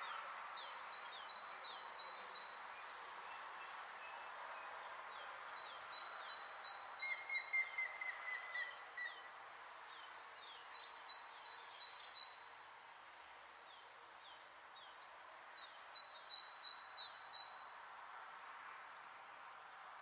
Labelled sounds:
Grey-headed Woodpecker (Picus canus)